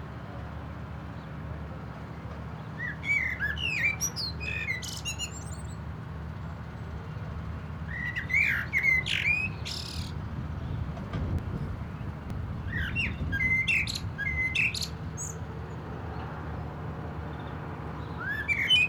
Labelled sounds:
Common Blackbird (Turdus merula)
- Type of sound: song